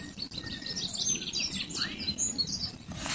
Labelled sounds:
Dunnock (Prunella modularis)
- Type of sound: song
- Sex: male
- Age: adult
- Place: Böblingen (near Leonberg), Stuttgart, Baden-Württemberg, Germany
- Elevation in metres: 460
- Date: 2022-04-03 10:30